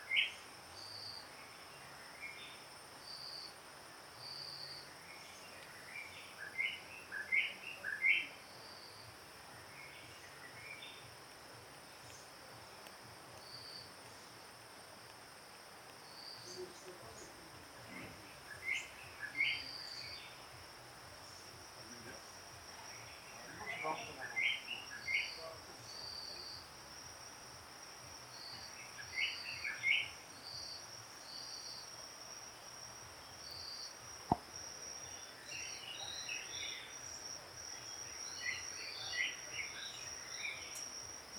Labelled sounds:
Rüppell's Robin-Chat (Cossypha semirufa)
- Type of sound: song